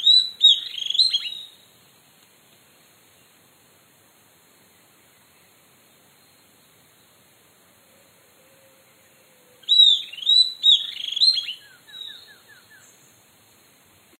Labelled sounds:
Southern Antpipit (Corythopis delalandi)
- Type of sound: song